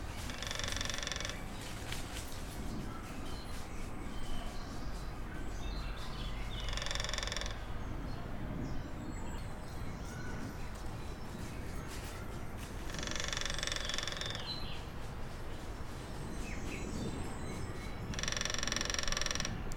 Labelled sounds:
Lesser Spotted Woodpecker (Dryobates minor)
- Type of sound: drumming
- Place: Villa Glori, Rome, Italy
- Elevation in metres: 60
- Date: 2022-03-18 10:50